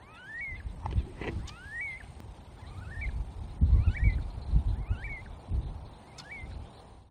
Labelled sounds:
Smooth-billed Ani (Crotophaga ani)
- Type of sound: call
- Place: Loxahatchee NWR, Palm Beach County, Florida, United States
- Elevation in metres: 10
- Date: 2016-04-26 17:29
- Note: Bird was sitting about 30 yards away in swampy grasslands. The bird was calling from a bush about 10 feet tall